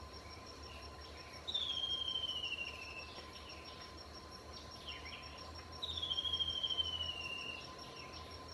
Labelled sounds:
Trilling Gnatwren (Ramphocaenus melanurus)
- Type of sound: song
- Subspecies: rufiventris
- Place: Lago Sac Peten, finca HarmonyStation, Remate, Petén, Guatemala
- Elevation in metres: 120
- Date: 2016-10-13 14:00
- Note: Secondary forest near lake